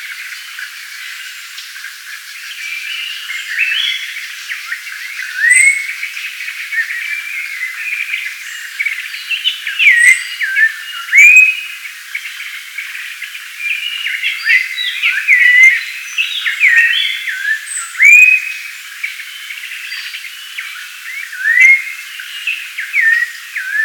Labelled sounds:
Tanzanian Illadopsis (Illadopsis distans)
- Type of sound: song